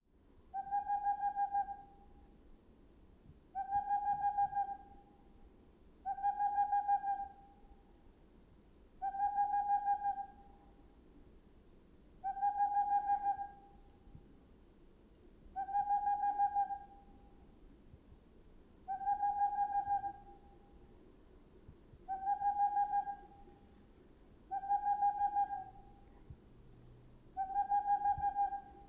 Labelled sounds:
Boreal Owl (Aegolius funereus)
- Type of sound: song
- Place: Hössjö, Umeå, Västerbottens län, Sweden
- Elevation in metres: 80
- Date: 2018-04-26 22:00